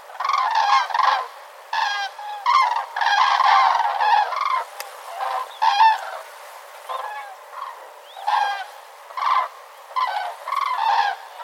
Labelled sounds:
Common Crane (Grus grus)
- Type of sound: flight call